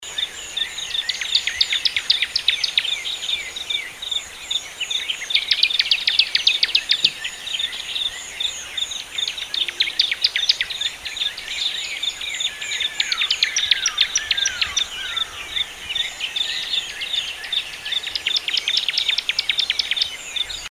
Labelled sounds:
Common Newtonia (Newtonia brunneicauda)
- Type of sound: song
- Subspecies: brunneicauda
- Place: Mananara Lodge, Anjozorobe, Madagascar
- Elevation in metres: 1300
- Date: 2013-12-15 05:00